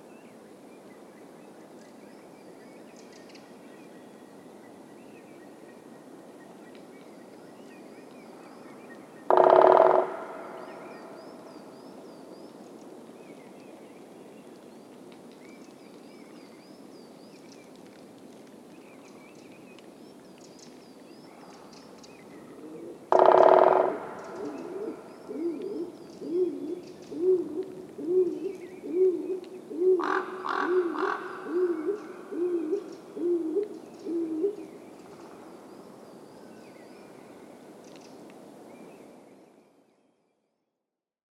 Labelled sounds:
Stock Dove (Columba oenas)